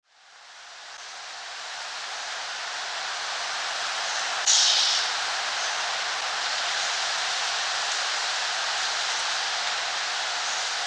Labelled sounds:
Naked-faced Spiderhunter (Arachnothera clarae)
- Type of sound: call
- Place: Angat, Luzon, Philippines
- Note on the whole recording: low rasping call